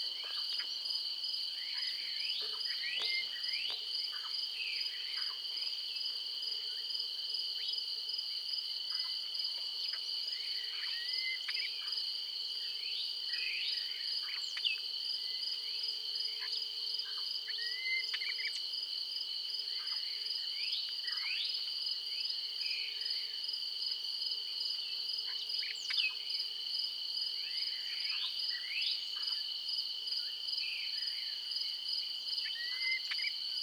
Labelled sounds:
Hooded Oriole (Icterus cucullatus)